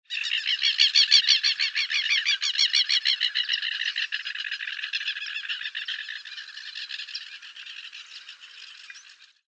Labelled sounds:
Southern Lapwing (Vanellus chilensis)